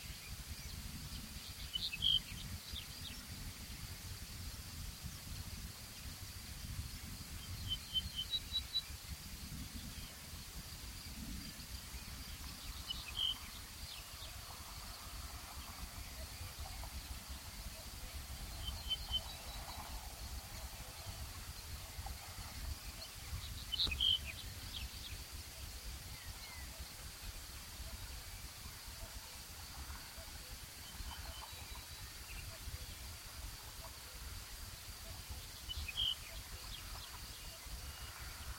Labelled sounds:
Corn Crake (Crex crex)
- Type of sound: song